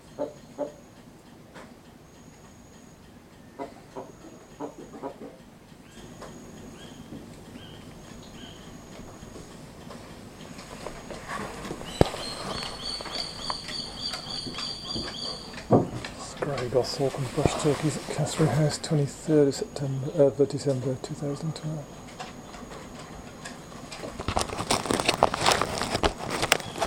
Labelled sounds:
Grey Goshawk (Accipiter novaehollandiae)
- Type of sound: call